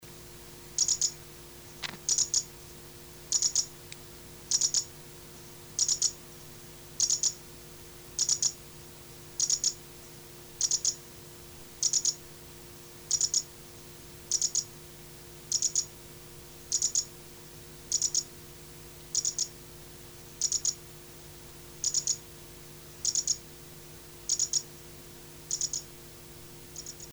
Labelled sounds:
Lesser Violetear (Colibri cyanotus)
- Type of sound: song, song from open perch
- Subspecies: crissalis
- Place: Peru Cusco: 'Inca Trail' between Wynnawaynu and Machu Picchu, Peru
- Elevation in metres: 2650
- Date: 1983-07-07